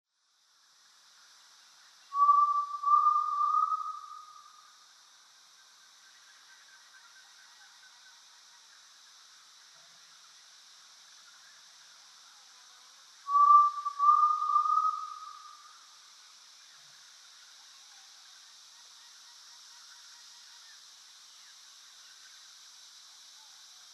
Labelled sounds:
Undulated Tinamou (Crypturellus undulatus)
- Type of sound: song
- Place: Tipishca Lodge, Madre de Dios, Peru
- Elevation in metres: 220
- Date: 2013-02-20 06:53